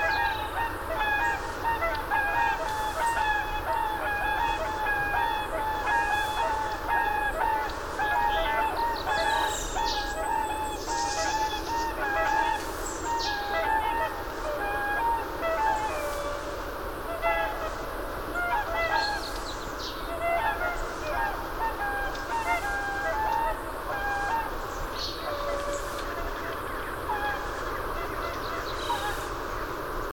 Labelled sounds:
Whooper Swan (Cygnus cygnus)
- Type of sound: Call